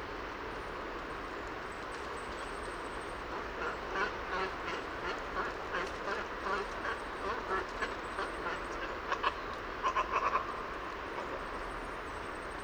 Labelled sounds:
Great Cormorant (Phalacrocorax carbo)
- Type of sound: call, Traffic
- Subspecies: carbo
- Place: Iarnrod Eireann (near Dublin), Dublin City, County Dublin, Ireland
- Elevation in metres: 10
- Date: 2023-01-18 09:00